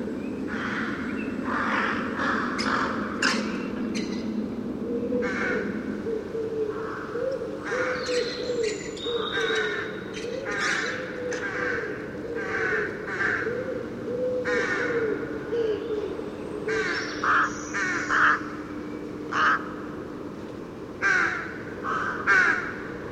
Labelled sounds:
Rook (Corvus frugilegus)